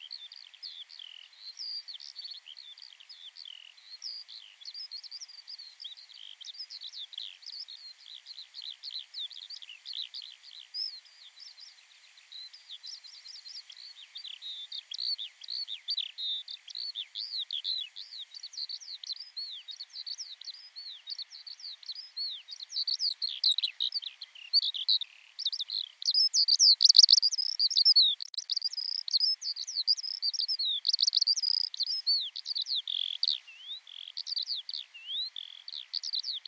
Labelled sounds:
Eurasian Skylark (Alauda arvensis)
- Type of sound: song